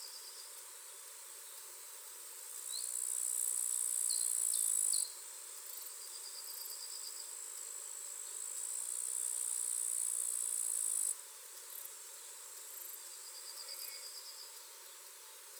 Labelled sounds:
Common Chiffchaff (Phylloscopus collybita)